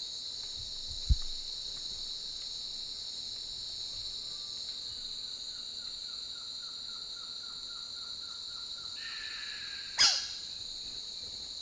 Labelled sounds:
Black-necked Red Cotinga (Phoenicircus nigricollis)